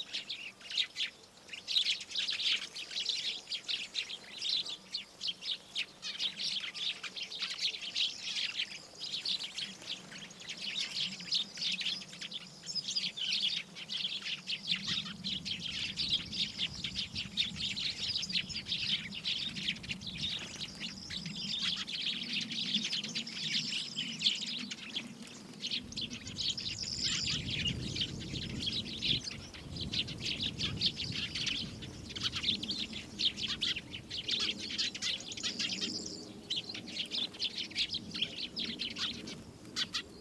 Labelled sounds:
Eurasian Tree Sparrow (Passer montanus)
- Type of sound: call